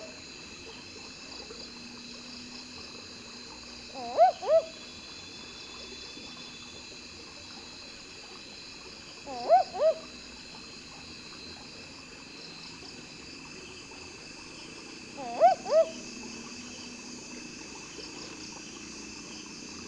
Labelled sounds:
Barking Owl (Ninox connivens)
- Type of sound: song